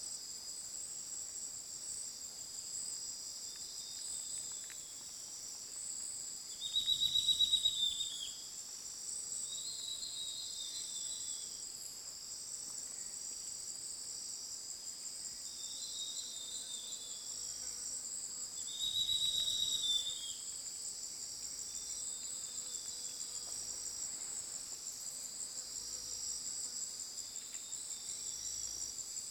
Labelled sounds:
Ferruginous-backed Antbird (Myrmoderus ferrugineus)